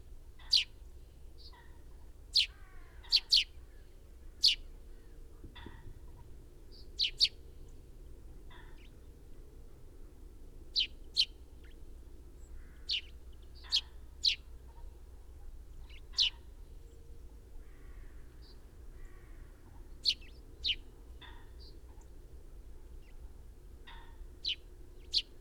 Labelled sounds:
Eurasian Tree Sparrow (Passer montanus)
- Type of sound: call